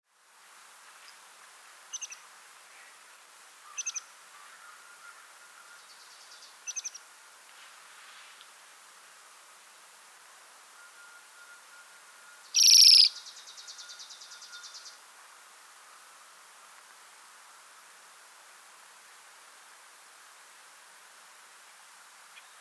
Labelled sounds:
Bohemian Waxwing (Bombycilla garrulus)
- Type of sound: call
- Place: Parc côtier Kiskotuk (Cacouna), Rivière-du-Loup, Québec, Canada
- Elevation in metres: 10
- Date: 2016-05-20 08:36
- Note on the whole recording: One lone adult calling from an exposed tree. Habitat: young mixed forest, grassland, saltmarsh